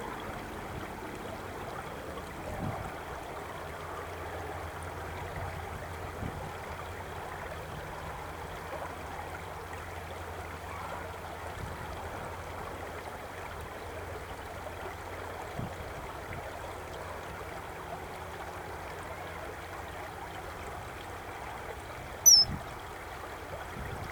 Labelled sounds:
Common Kingfisher (Alcedo atthis)
- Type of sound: call